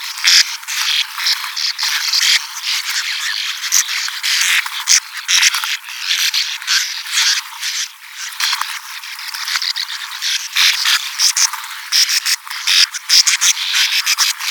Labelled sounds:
Pale Martin (Riparia diluta)